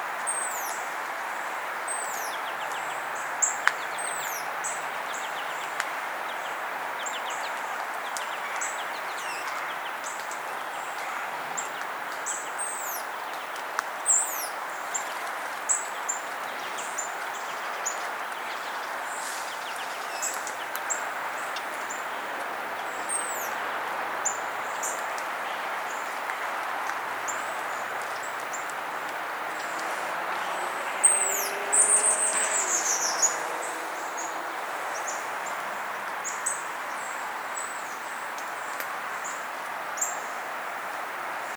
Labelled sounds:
Buff-bellied Hummingbird (Amazilia yucatanensis)